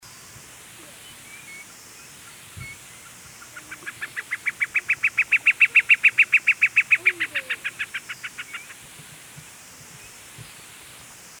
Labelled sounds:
Jameson's Snipe (Gallinago jamesoni)
- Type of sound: call
- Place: Pichincha: Laguna Negra, Mojanda Mts., Ecuador
- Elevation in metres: 3750
- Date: 1992-12-05 18:25